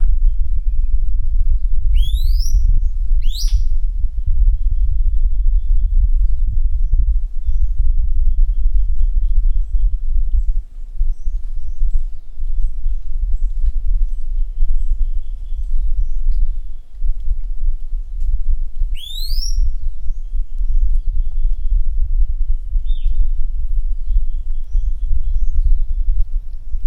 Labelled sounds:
Chestnut-capped Piha (Lipaugus weberi)
- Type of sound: song
- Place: RNA Arrierito Antioqueño, Anorí, Antioquia, Colombia
- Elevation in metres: 1800
- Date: 2017-04-06 10:30